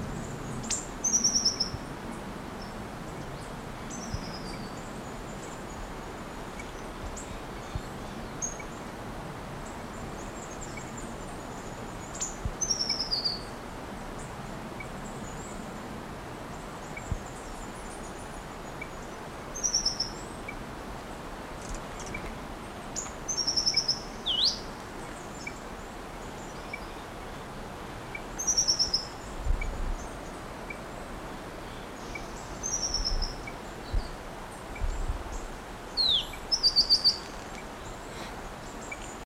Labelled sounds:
Red-hooded Tanager (Piranga rubriceps)
- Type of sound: song